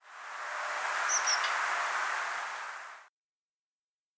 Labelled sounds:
Tree Pipit (Anthus trivialis)
- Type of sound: flight call
- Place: Hägendorf, Olten, Solothurn, Switzerland
- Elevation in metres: 500
- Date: 2017-10-12 05:46
- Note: nocturnal flightcall in my garden